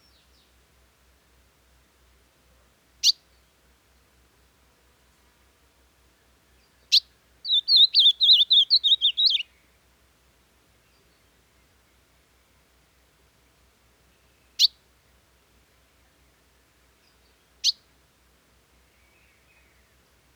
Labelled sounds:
Ultramarine Grosbeak (Cyanoloxia brissonii)